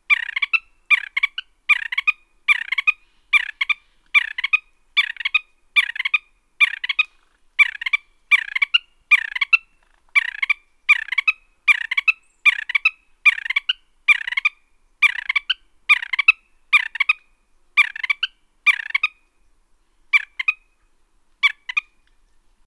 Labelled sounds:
Junin Tapaculo (Scytalopus gettyae)
- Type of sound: call